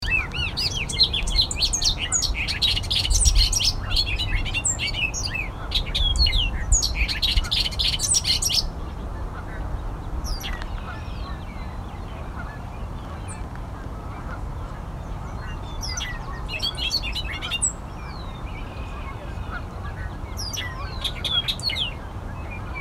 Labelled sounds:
Bobolink (Dolichonyx oryzivorus)
- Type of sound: song
- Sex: male
- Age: adult
- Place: Pella Crossing--SE trail area, Boulder County, Colorado, United States
- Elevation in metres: 1500
- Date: 2020-05-07 06:41
- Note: Recorded with iPhone SE. Pair of males cavorting above me in cottonwoods on a foray from adjacent grassy field